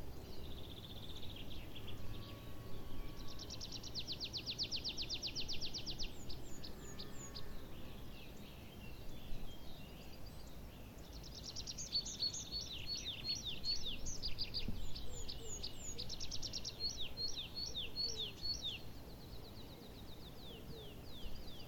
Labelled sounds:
Tree Pipit (Anthus trivialis)
- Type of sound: song